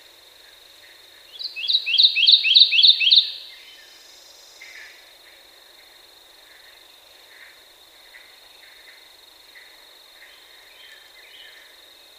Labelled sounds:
Kentucky Warbler (Geothlypis formosa)
- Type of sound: song